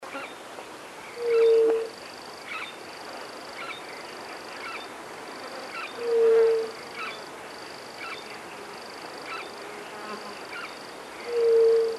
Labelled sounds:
Grey-fronted Dove (Leptotila rufaxilla)
- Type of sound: song
- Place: Estação Ecológica de Murici, Murici, Alagoas, Brazil
- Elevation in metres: 510
- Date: 2003-09-23 6:10
- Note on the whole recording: DCB 454-19